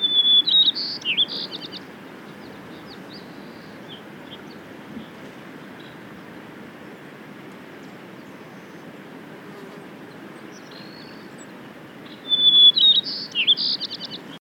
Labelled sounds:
White-crowned Sparrow (Zonotrichia leucophrys)
- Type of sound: song